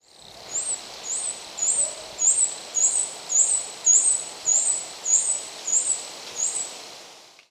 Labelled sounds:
Eurasian Treecreeper (Certhia familiaris)
- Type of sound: call
- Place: Laval-sur-Luzège, Corrèze, Nouvelle-Aquitaine, France
- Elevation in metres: 500
- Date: 2020-08-16 14:25